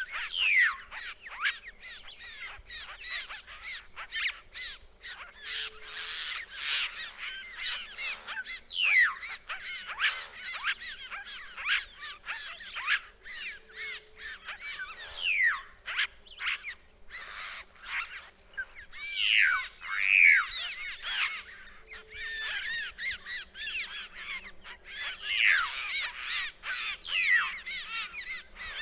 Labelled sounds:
Red-rumped Cacique (Cacicus haemorrhous)
- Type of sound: song